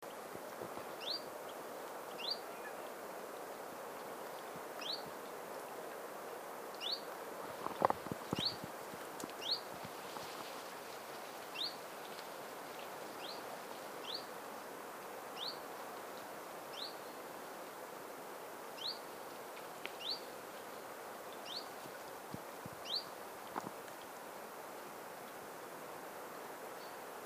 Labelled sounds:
Common Chiffchaff (Phylloscopus collybita)
- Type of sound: call
- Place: Druridge Pools, Northumberland, United Kingdom
- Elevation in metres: 2
- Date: 2010-11-24 10:00